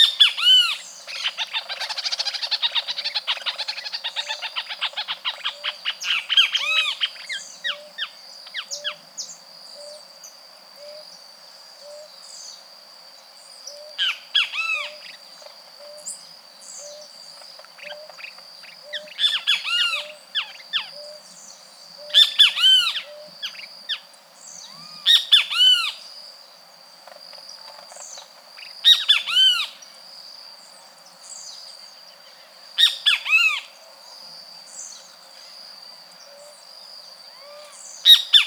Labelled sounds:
Suiriri Flycatcher (Suiriri suiriri)
- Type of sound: song